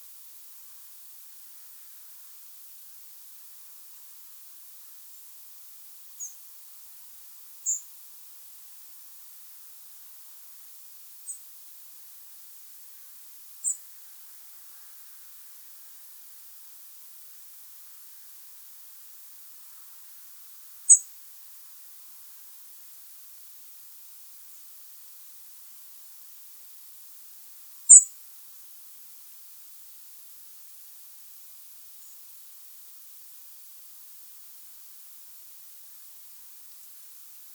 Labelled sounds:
European Robin (Erithacus rubecula)
- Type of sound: flight call, nocturnal flight call
- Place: Arnhem, Arnhem, Gelderland, Netherlands
- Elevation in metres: 10
- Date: 2019-10-13 03:06